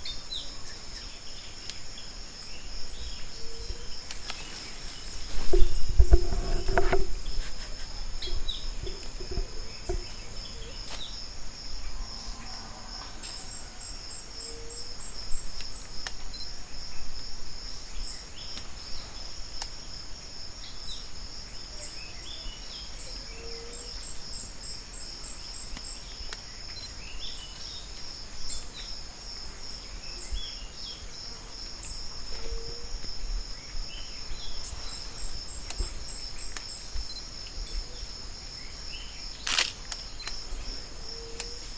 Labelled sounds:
Striolated Manakin (Machaeropterus striolatus)
- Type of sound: song